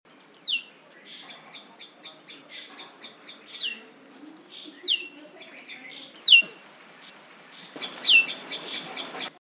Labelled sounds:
Common Tailorbird (Orthotomus sutorius)
- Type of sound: call
- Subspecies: guzuratus
- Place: gir national park gujarat india, India
- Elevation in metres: 160
- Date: 2013-01-28 14:30
- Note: [Calls from two cuts spliced together - the same bird]